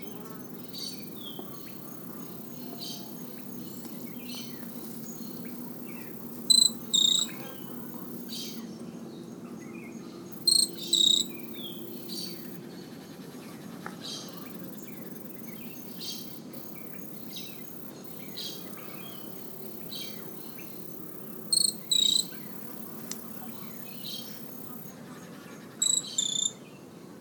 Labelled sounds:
Short-tailed Pygmy Tyrant (Myiornis ecaudatus)
- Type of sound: call